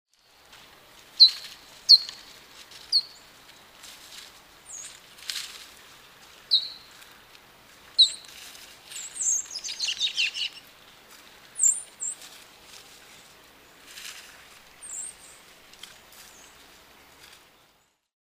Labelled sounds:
Abert's Towhee (Melozone aberti)
- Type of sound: call
- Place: San Pedro House, Sierra Vista, Cochise County, Arizona, United States
- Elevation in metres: 1200
- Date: 2017-12-24 08:56
- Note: various calls including interaction call